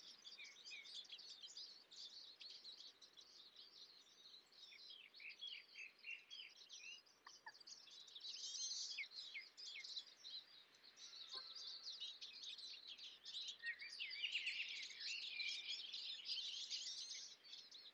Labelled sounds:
Eurasian Siskin (Spinus spinus)
- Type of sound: song